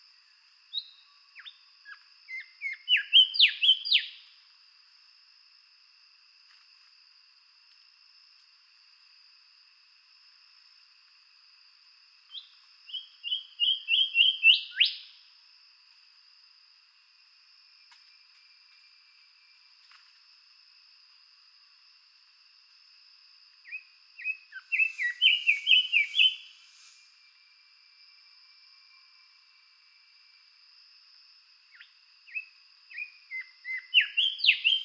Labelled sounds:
Vogelkop Whistler (Pachycephala meyeri)
- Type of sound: song
- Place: nr German Camp, Syoubri, Arfak Mountains, Indonesia
- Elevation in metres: 1700
- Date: 2017-09-14 14:30